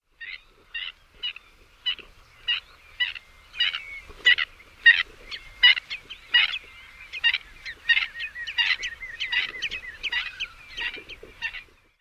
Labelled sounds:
Black-winged Stilt (Himantopus himantopus)
- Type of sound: alarm call
- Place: Van, Van Merkez, Van, Turkey
- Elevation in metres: 1600
- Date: 2007-05-28 07:00